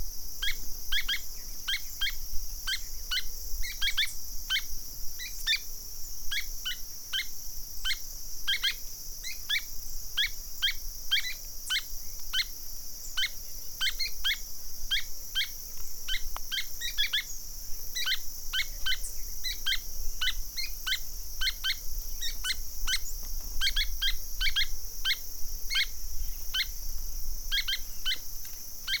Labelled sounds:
Rusty-backed Spinetail (Cranioleuca vulpina)
- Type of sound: call
- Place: Botucatu, São Paulo, Brazil
- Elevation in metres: 850
- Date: 2018-05-24 17:30